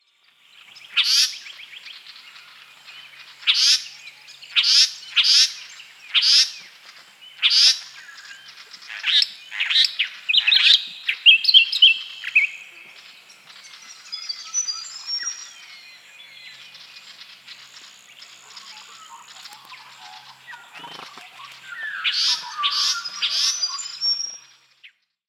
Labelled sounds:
Leaden Flycatcher (Myiagra rubecula)
- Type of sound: call
- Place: Dunn's Swamp, Wollemi National Park, New South Wales, Australia
- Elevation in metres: 650
- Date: 2016-10-24 08:30